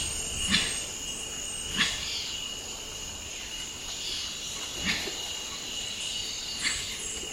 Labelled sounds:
Grey-winged Trumpeter (Psophia crepitans)
- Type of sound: call, song
- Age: adult
- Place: Iwokrama River Lodge, Guyana
- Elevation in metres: 70
- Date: 2019-10-02 06:30
- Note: From an isolated individual in a group of 8 attending an army ant-swarm. Could be contact call?